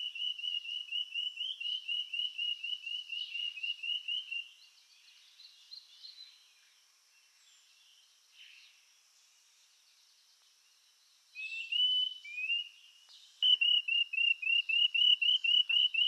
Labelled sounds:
Greater Pewee (Contopus pertinax)